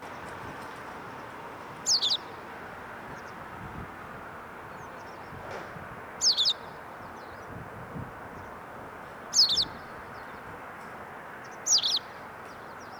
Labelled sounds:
White Wagtail (Motacilla alba)
- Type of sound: call
- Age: adult
- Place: Gmina Rydzyna (near Dąbcze), Powiat leszczyński, Wielkopolskie, Poland
- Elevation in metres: 90
- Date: 2023-10-01 10:04
- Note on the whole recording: Small artificial reservoir. Bird calling from a roof of a small building. Another bird nearby. No edit. Heavy traffic. The same bird as on XC837085